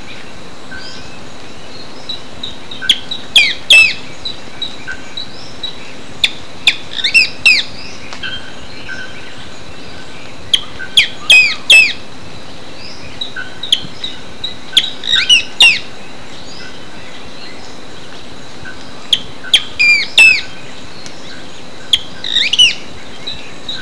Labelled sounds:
Serra do Mar Tyrant-Manakin (Neopelma chrysolophum)
- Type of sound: song